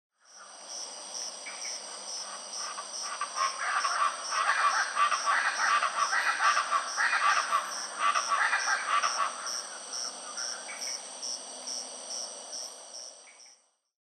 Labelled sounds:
Speckled Chachalaca (Ortalis guttata)
- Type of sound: song
- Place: Rio Branco, Acre, Brazil
- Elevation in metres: 200
- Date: 2013-07-12 18:00